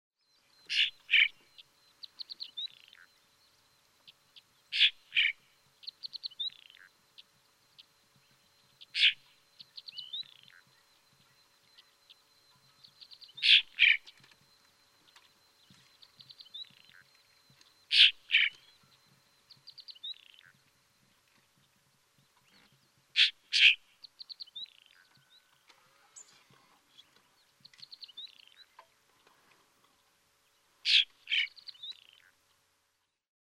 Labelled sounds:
Karoo Chat (Emarginata schlegelii)
- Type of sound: song
- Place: Karoopoort, R355, Western Cape, South Africa
- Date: 2017-09-18 08:00